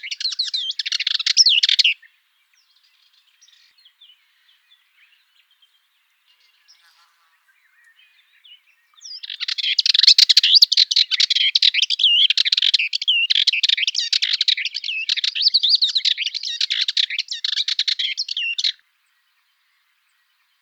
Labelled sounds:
Eastern Subalpine Warbler (Curruca cantillans)
- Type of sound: song